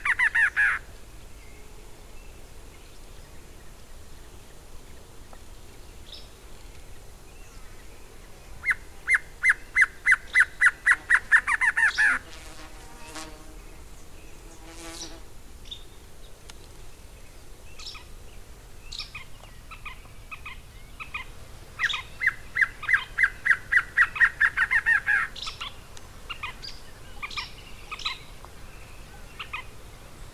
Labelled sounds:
Silvery-cheeked Antshrike (Sakesphorus cristatus)